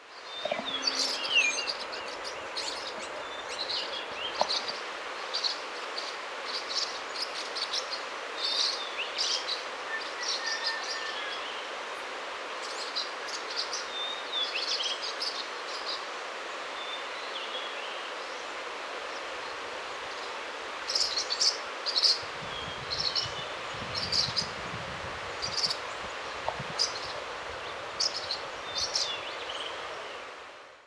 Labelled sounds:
Spectacled Parrotlet (Forpus conspicillatus)
- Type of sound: call
- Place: Vereda la Victoria hacia Bello Horizonte, Tamara, Casanare, Colombia
- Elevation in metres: 550
- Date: 2015-03-25 09:10
- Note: ID accurancy: 100%. Habitat: Mata de monte. Distance to mic: 40 m. Tascam DR-100MKII, Sennheiser ME66. Reference: 150325_2193